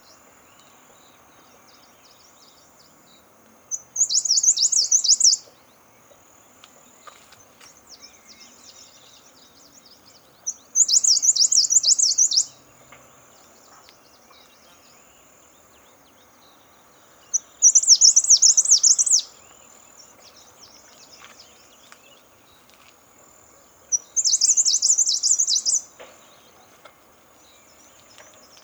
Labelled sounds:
Blyth's Leaf Warbler (Phylloscopus reguloides)
- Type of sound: song